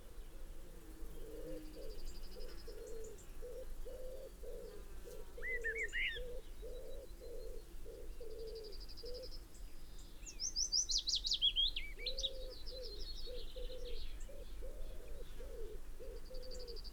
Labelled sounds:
Willow Warbler (Phylloscopus trochilus)
- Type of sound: song